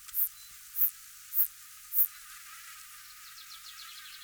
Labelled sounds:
Orbelicos Bright Bush-cricket (Poecilimon orbelicus)
- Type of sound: calling song
- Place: Kavalla, Pangaion mountains, Greece
- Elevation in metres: 1100
- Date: 1980-06-25 10:00